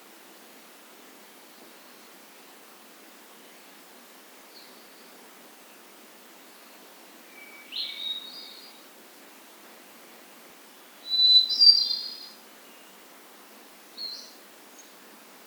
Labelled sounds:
Hermit Thrush (Catharus guttatus)
- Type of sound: song